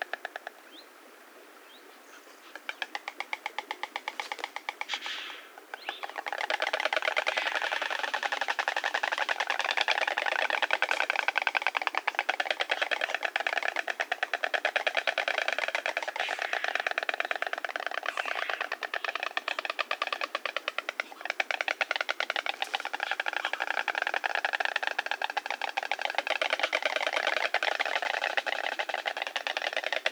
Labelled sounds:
White Stork (Ciconia ciconia)
- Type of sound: call